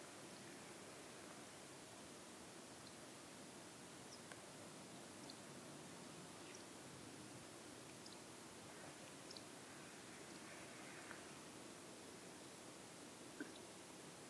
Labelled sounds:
Yellowhammer (Emberiza citrinella)
- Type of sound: flight call
- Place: Kalmthout, Antwerpen, Vlaanderen, Belgium
- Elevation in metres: 20
- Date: 2020-10-22 08:00